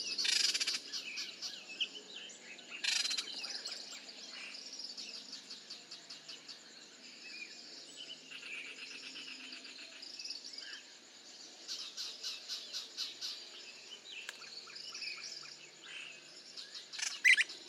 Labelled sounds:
Streak-backed Oriole (Icterus pustulatus)
- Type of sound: dawn song